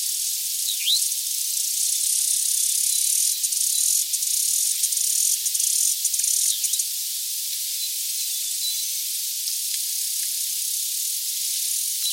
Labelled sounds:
Rudd's Lark (Heteromirafra ruddi)
- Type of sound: call
- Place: Queenstown, Stormberg District, Eastern Cape, South Africa
- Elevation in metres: 900
- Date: 2018-12-08 09:00